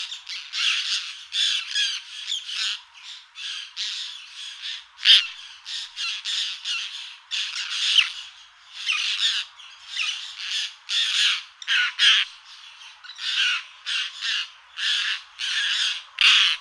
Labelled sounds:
Roseate Tern (Sterna dougallii)
- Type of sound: flight call